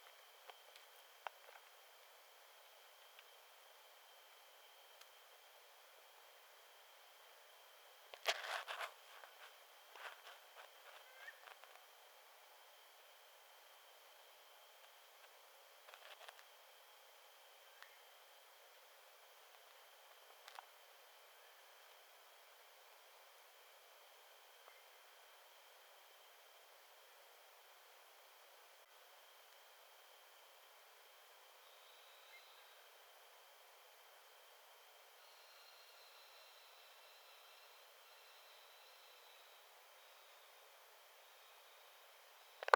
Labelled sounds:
Western Swamphen (Porphyrio porphyrio)
- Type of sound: nocturnal flight call
- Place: L'Horta de València (near Burjassot), Valencia, Comunidad Valenciana, Spain
- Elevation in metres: 40
- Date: 2020-06-29 02:00